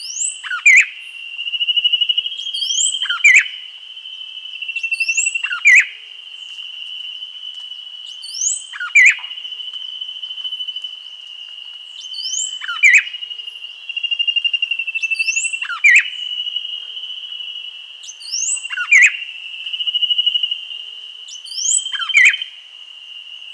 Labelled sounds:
Grey-breasted Wood Wren (Henicorhina leucophrys)
- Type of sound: song